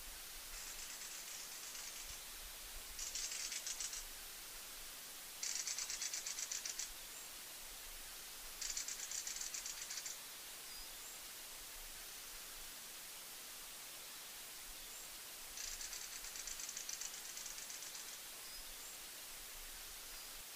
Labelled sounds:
Mistle Thrush (Turdus viscivorus)